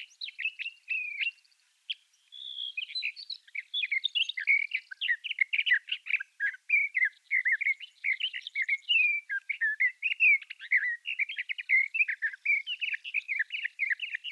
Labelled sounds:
Sage Thrasher (Oreoscoptes montanus)
- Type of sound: song